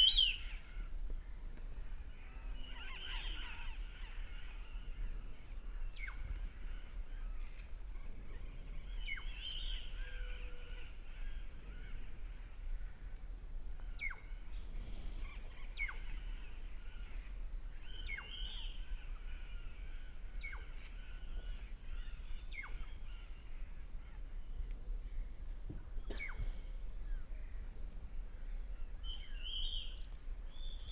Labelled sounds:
Stripe-backed Antbird (Myrmorchilus strigilatus)